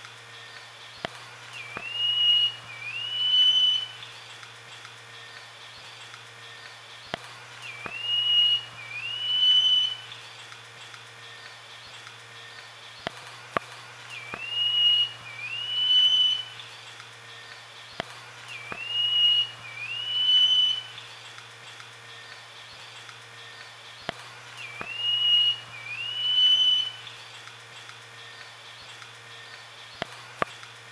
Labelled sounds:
Crossley's Vanga (Mystacornis crossleyi)
- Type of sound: song